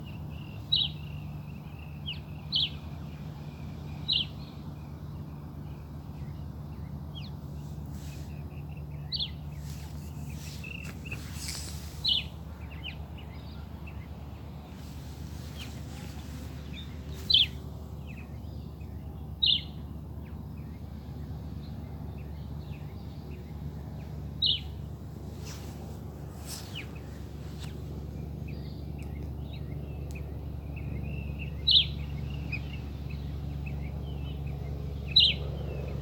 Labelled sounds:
White-gaped Honeyeater (Stomiopera unicolor)
- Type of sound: call
- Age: adult
- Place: Tiwi, City of Darwin, Northern Territory, Australia
- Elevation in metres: 10
- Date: 2023-09-19 07:30